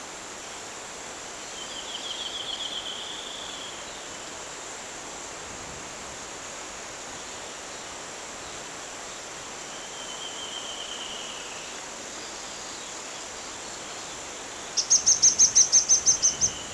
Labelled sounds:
Cryptic Warbler (Cryptosylvicola randrianasoloi)
- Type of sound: song